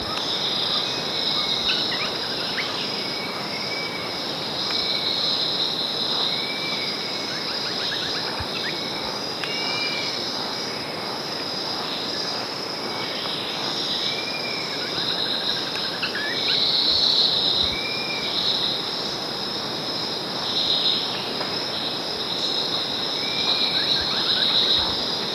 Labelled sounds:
Plain-brown Woodcreeper (Dendrocincla fuliginosa)
- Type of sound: call
- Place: Lower escalera, Bolivar, Venezuela
- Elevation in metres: 200
- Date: 2002-08-02 07:00
- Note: ID certainty 100%. (Archiv. tape 158 side A track 16 seq. B)